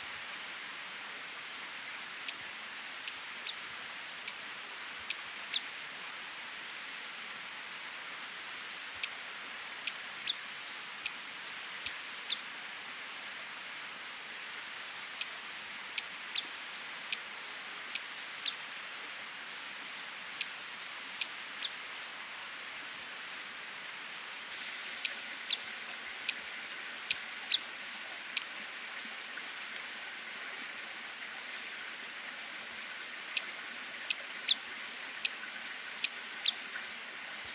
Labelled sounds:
White-vented Violetear (Colibri serrirostris)
- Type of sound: song